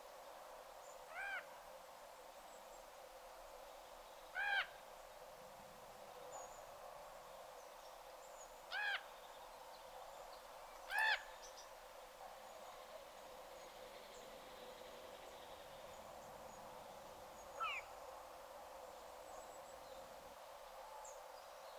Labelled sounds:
Eurasian Jay (Garrulus glandarius)